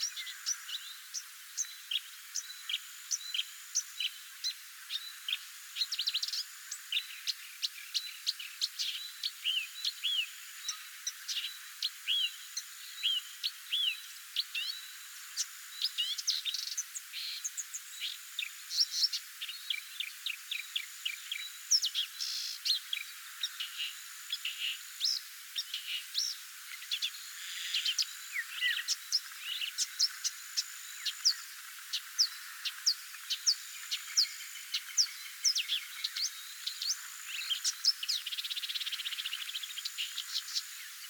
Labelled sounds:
Marsh Warbler (Acrocephalus palustris)
- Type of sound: song